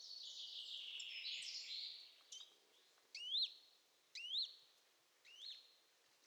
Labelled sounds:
Western Bonelli's Warbler (Phylloscopus bonelli)
- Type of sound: call, flight call
- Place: Fontainebleau, Seine-et-Marne, Île-de-France, France
- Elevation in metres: 130
- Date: 2020-05-18 06:00